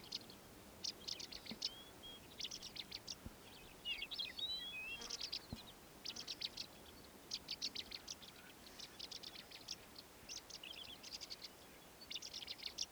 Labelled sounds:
Melodious Lark (Mirafra cheniana)
- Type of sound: call